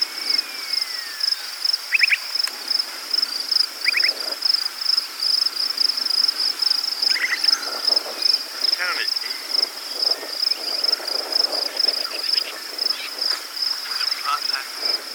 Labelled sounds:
Upland Sandpiper (Bartramia longicauda)